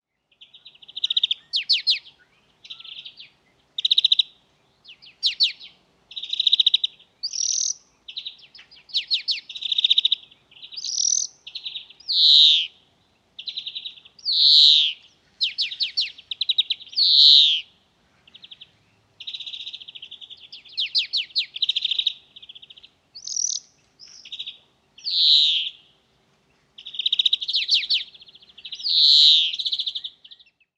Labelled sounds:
European Greenfinch (Chloris chloris)
- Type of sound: song
- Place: Bådahällan, Umeå Municipality, Västerbotten County, Sweden
- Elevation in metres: 0
- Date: 2023-02-15 13:00